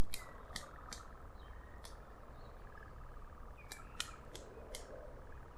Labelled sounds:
European Nightjar (Caprimulgus europaeus)
- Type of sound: winclaping
- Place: Oder-Spree (near Spreenhagen), Brandenburg, Germany
- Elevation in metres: 40
- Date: 2020-05-17 04:05